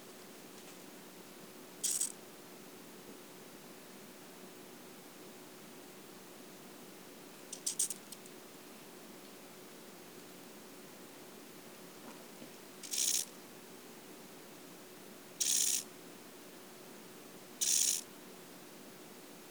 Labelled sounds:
Field Grasshopper (Chorthippus brunneus)
- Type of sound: calling song